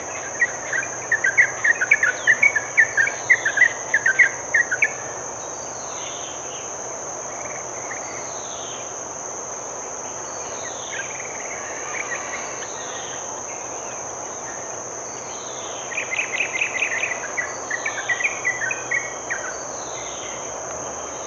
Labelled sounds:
Yellow-vented Bulbul (Pycnonotus goiavier)